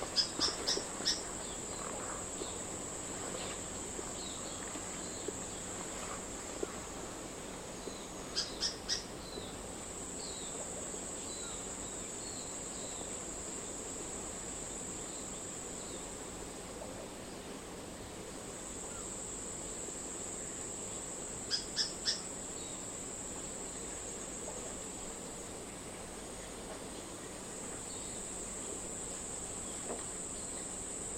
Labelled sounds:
White-eared Monarch (Carterornis leucotis)
- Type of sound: call